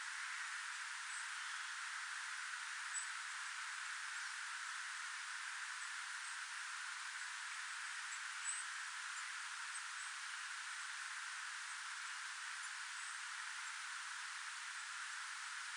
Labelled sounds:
European Crested Tit (Lophophanes cristatus)
- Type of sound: song